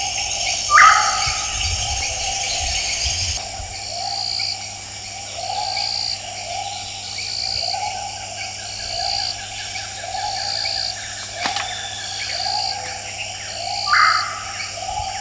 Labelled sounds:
Black-capped Tinamou (Crypturellus atrocapillus)
- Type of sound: call
- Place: Cocha Cashu Biological Station, Manu National Park, Peru
- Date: 2001-09-21
- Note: Recording (but not sound of interest) edited. two loud crisp calls. Habitat: Evergreen lowland forest, Flood plain forest. Ref: CC10A357